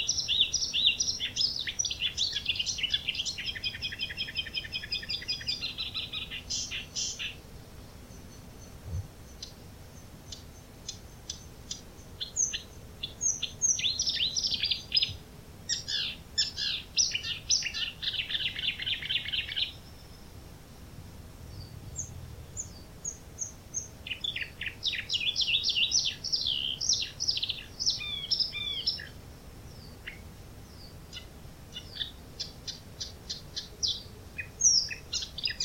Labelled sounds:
Marsh Warbler (Acrocephalus palustris)
- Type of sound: song